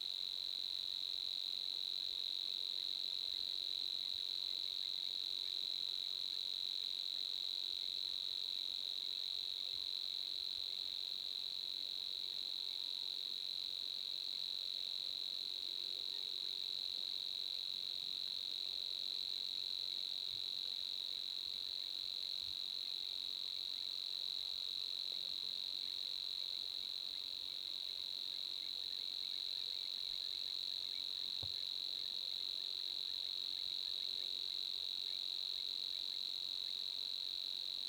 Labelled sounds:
Savi's Warbler (Locustella luscinioides)
- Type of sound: song